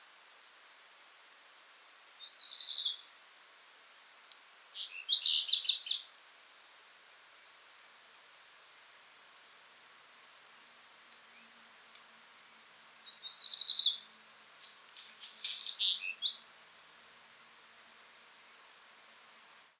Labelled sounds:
Black Redstart (Phoenicurus ochruros)
- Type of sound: song
- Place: Rougon, Alpes-de-Haute-Provence, Provence-Alpes-Côte d'Azur, France
- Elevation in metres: 1100
- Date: 2019-07-06 05:00